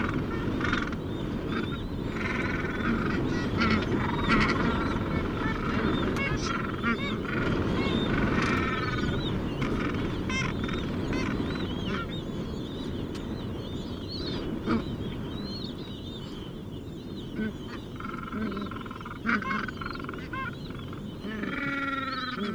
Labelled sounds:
Gentoo Penguin (Pygoscelis papua)
- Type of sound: call